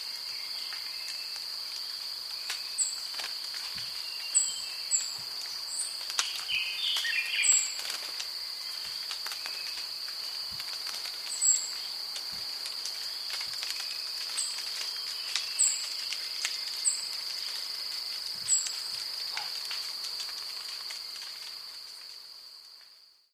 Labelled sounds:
Japanese Thrush (Turdus cardis)
- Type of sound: flight call